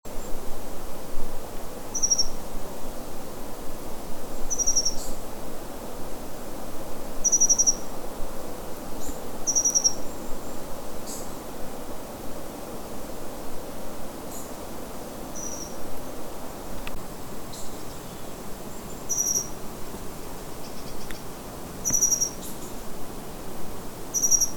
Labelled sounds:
Siberian Accentor (Prunella montanella)
- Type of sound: call
- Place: Zeysky District, Amur Oblast, Russian Federation
- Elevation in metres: 600
- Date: 2016-08-27 12:00